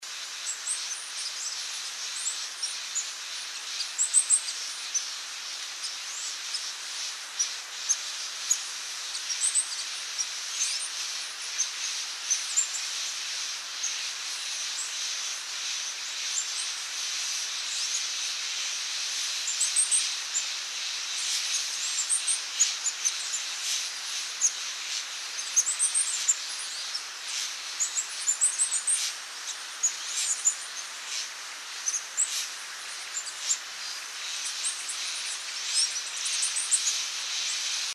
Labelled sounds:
Opal-rumped Tanager (Tangara velia)
- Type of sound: call
- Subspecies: cyanomelas
- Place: Fazenda Pedra Branca, Estação Ecológica de Murici, Murici, Alagoas, Brazil
- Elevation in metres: 420
- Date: 2018-03-03 7:00
- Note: DCB 745-12